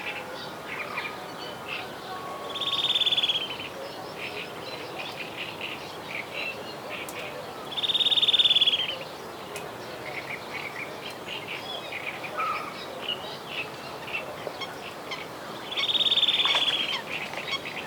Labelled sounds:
Iraq Babbler (Argya altirostris)
- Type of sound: song